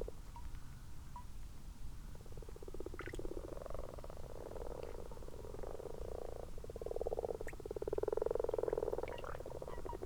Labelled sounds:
Common Frog (Rana temporaria)
- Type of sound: advertisement call